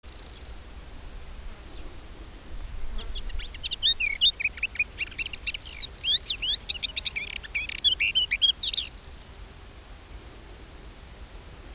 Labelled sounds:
Lesser Whitethroat (Curruca curruca)
- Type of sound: song
- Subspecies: halimodendri
- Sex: male
- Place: Yrgyz District, Aktobe, Kazakhstan
- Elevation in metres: 120
- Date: 2014-05-17 09:00